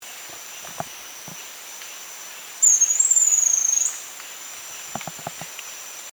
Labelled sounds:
Golden-crowned Spadebill (Platyrinchus coronatus)
- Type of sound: song
- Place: Cristalino Jungle Lodge, Alta Floresta, Mato Grosso, Brazil
- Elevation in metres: 260
- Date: 2018-09-28 08:30
- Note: In terra firme forest, about 20ft away